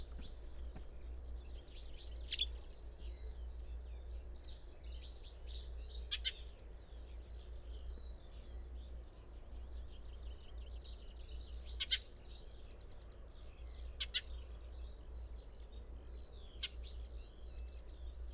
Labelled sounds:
Eurasian Tree Sparrow (Passer montanus)
- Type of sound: call
- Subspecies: montanus
- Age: adult
- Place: Ryedale District (near Helperthorpe), North Yorkshire, England, United Kingdom
- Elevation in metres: 80
- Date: 2020-04-07 06:32
- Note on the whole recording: Tree sparrow call ... dpa 4060s in a parabolic to MixPre 3 ... not filtered ... background noise